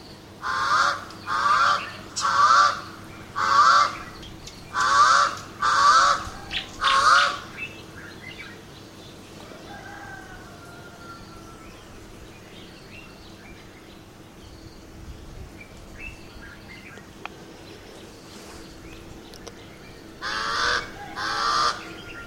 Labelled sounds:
Pied Crow (Corvus albus)
- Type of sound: call
- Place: Lake Victoria Serena Resort, Kyadondo, Mpigi, Central Region, Uganda
- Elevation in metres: 1200
- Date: 2012-12-18 19:00